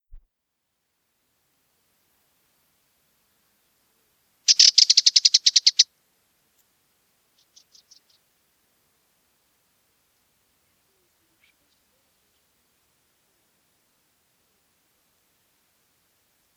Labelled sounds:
Sardinian Warbler (Curruca melanocephala)
- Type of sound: call
- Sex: male
- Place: La Peña, Andalucía, Spain
- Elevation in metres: 100
- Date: 2009-09-23
- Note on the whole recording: Long recording, but birds were 'talking' very rare